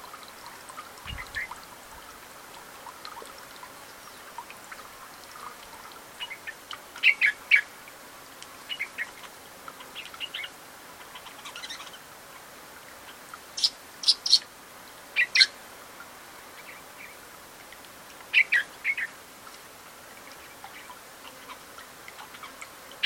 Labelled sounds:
Dark-capped Bulbul (Pycnonotus tricolor)
- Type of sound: call